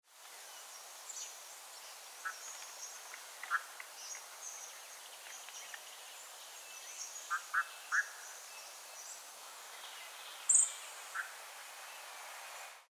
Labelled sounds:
Abyssinian Thrush (Turdus abyssinicus)
- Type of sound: call
- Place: Echuya Central Forest Reserve, Kabale, Western Region, Uganda
- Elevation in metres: 2400
- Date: 2015-02-25 08:52